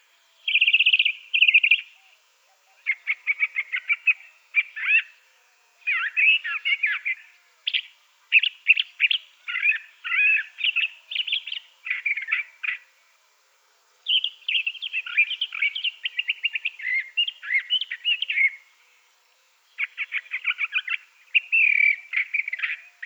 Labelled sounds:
Crissal Thrasher (Toxostoma crissale)
- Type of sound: song